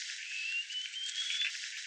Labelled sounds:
Wallcreeper (Tichodroma muraria)
- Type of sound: song
- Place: Kappel, Olten, Solothurn, Switzerland
- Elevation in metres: 550
- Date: 2015-12-27 14:54